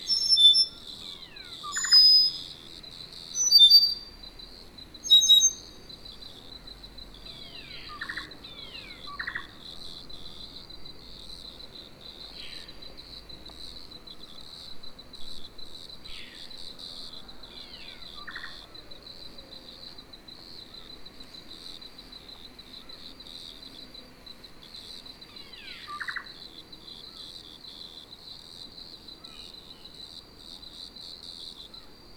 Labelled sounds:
Andean Solitaire (Myadestes ralloides)
- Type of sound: song
- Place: Coroico, La Paz, BO, Bolivia
- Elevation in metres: 1800
- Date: 2005-11-21 08:28
- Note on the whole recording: track T455. Habitat: Roadside, cloudforest. Weather: Overcast, cool. Perch height: 12m. Distance to observer: 3m. Id-ed by: Voice. Sex of main vocalizer: ?. Number vocalizing: 1